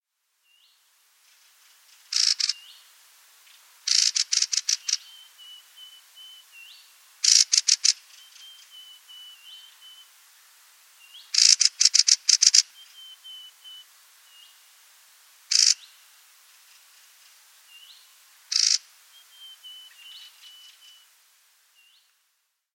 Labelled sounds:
Mistle Thrush (Turdus viscivorus)
- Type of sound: call
- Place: Sør-Fron, Oppland, Norway
- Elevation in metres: 800
- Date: 2017-07-17 08:00